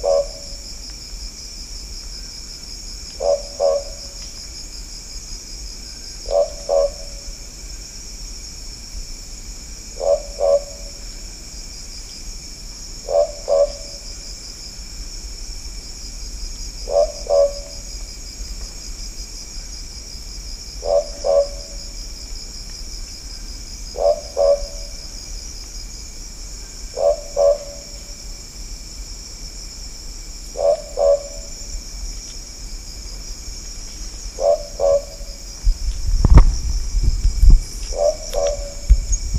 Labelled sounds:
Australian Boobook (Ninox boobook)
- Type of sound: song